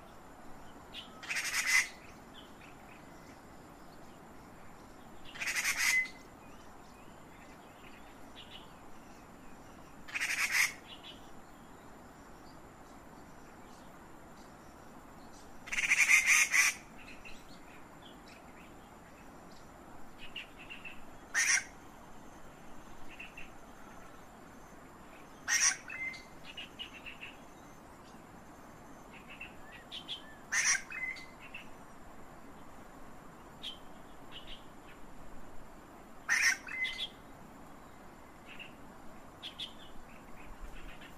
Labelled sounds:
Grey Treepie (Dendrocitta formosae)
- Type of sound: call